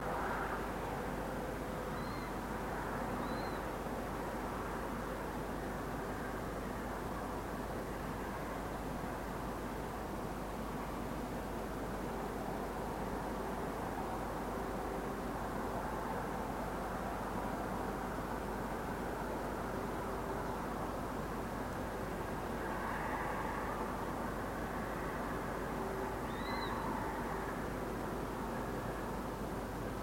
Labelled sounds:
Little Grebe (Tachybaptus ruficollis)
- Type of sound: call, nocturnal flight call
- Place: Driel, Overbetuwe, Gelderland, Netherlands
- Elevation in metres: 10
- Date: 2017-03-31 05:30